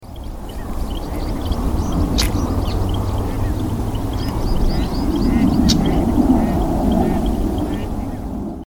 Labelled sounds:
Marsh Warbler (Acrocephalus palustris)
- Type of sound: call
- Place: Elandsvlei, Gauteng Province, South Africa
- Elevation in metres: 1650
- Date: 2011-04-02 17:30